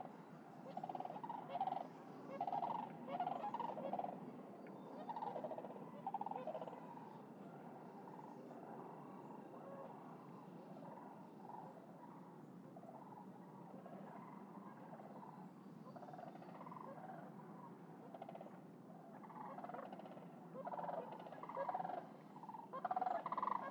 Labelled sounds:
Sandhill Crane (Antigone canadensis)
- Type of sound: call